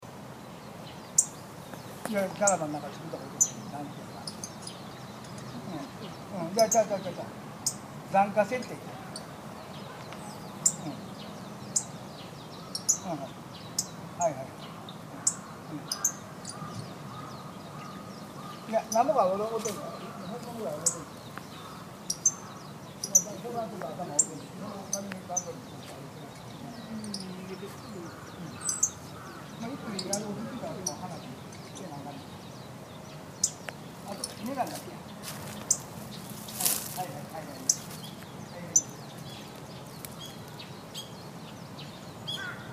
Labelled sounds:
Hawfinch (Coccothraustes coccothraustes)
- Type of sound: call
- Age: adult
- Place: Imperial Park, Kyoto, 京都府, Kyoto, Japan
- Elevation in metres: 50
- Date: 2016-04-06 13:52
- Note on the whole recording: Repetitious chip calls in city park. Recorded with iPhone SE